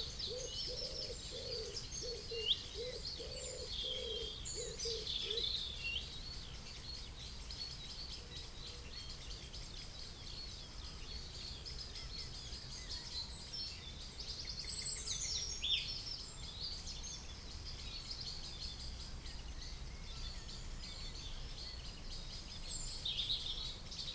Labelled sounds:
Willow Warbler (Phylloscopus trochilus)